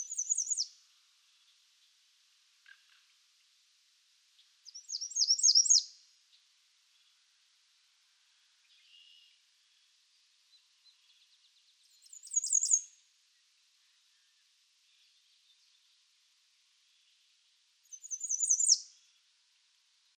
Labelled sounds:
American Redstart (Setophaga ruticilla)
- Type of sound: song